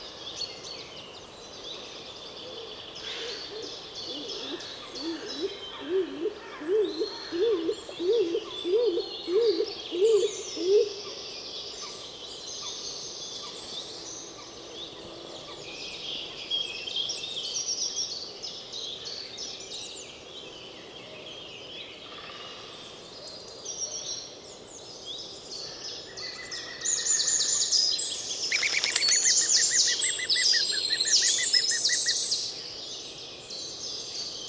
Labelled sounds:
Stock Dove (Columba oenas)